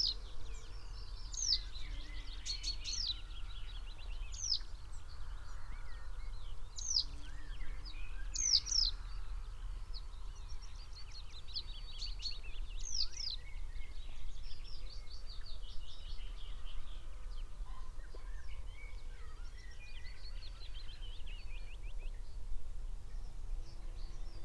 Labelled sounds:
Western Yellow Wagtail (Motacilla flava)
- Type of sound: call